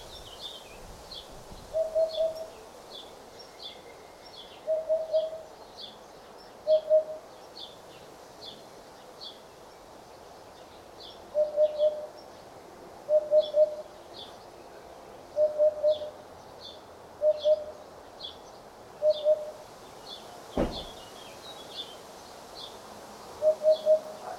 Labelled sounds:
Eurasian Hoopoe (Upupa epops)
- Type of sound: song